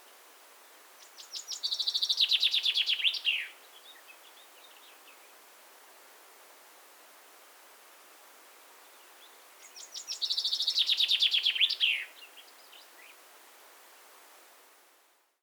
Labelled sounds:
Common Chaffinch (Fringilla coelebs)
- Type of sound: song